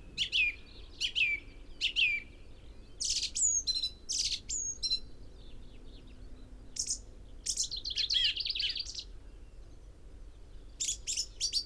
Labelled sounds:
Song Thrush (Turdus philomelos)
- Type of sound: song